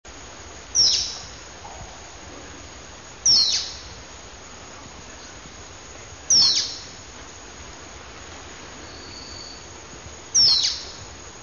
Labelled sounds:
Social Flycatcher (Myiozetetes similis)
- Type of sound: call
- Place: Suspension Bridge, Chan Chich, Belize
- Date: 2005-03-27